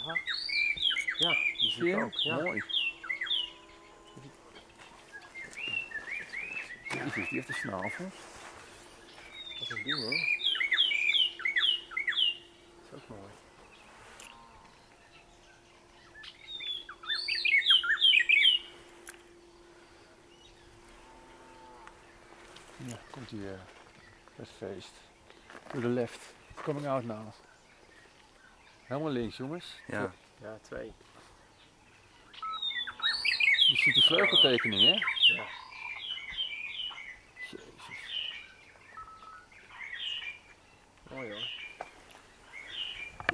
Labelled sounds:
White-browed Robin-Chat (Cossypha heuglini)
- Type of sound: song